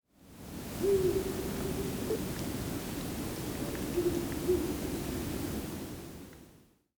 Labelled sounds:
Ural Owl (Strix uralensis)
- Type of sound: song
- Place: Niepołomice Forest, Wieliczka County, Lesser Poland Voivodeship, Poland
- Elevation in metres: 200
- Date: 2024-03-31 21:05